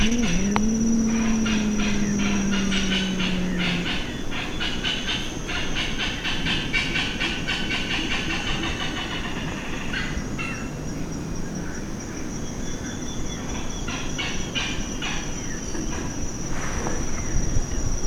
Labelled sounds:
Dark-winged Trumpeter (Psophia viridis)
- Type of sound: call, song
- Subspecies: viridis
- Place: Parque Nacional da Amazônia, Brazil
- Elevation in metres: 90
- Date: 2016-11-20 06:30